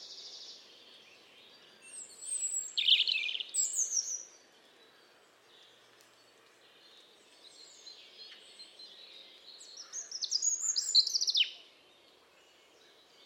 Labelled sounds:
European Robin (Erithacus rubecula)
- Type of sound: song